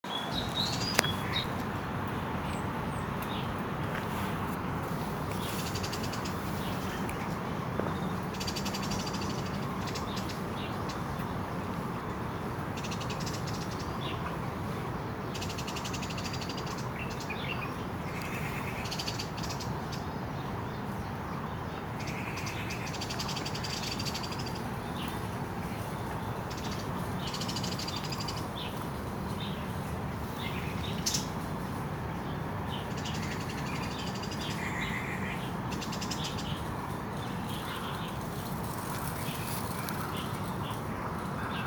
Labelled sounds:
Pale Thrush (Turdus pallidus)
- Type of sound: call
- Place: Da'an Forest Park, Taipei City, Taiwan
- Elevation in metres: 10
- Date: 2021-02-23 07:49